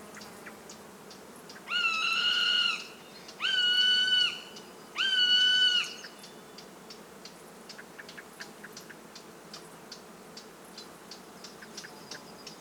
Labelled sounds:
Common Buzzard (Buteo buteo)
- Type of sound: begging call